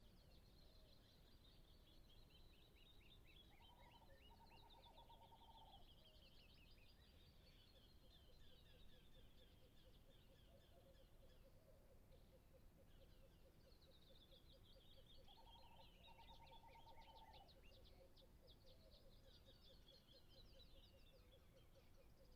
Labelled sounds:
Western Screech Owl (Megascops kennicottii)
- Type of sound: song
- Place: Texas (near Fort Davis), Jeff Davis County, Texas, United States
- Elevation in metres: 1900
- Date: 2017-03-14 09:00
- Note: Can anyone help me identify this songbird? I recorded it near Davis Mountain State Park in Fort Davis, TX. I think the higher pitch dropping one is a Canyon Wren. What is the lower bird that repeats twice?